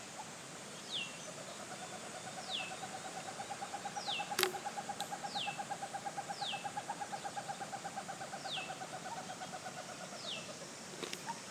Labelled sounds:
Forest Owlet (Athene blewitti)
- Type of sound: song
- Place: Dadra and Nagar Haveli Wildlife Sanctuary, India
- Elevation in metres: 120
- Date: 2022-04-30 10:00